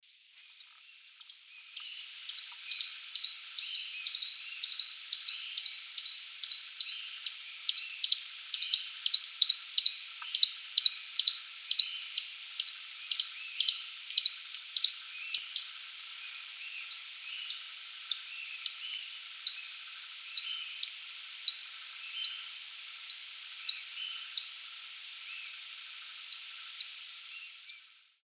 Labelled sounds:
White-throated Treerunner (Pygarrhichas albogularis)
- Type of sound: song
- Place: PN Villarrica-Mamuil Malal, IX Region, Chile
- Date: 2008-08-02